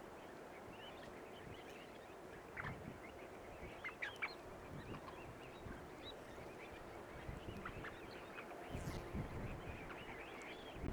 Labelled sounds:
Dunlin (Calidris alpina)